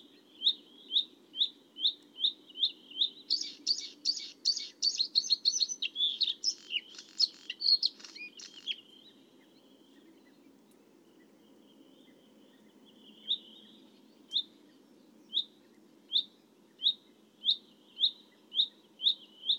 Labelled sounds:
Bluethroat (Luscinia svecica)
- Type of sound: song